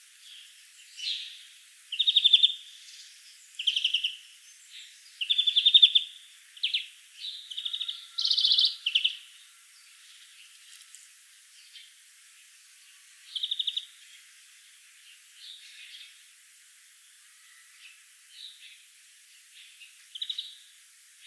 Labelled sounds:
European Greenfinch (Chloris chloris)
- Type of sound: song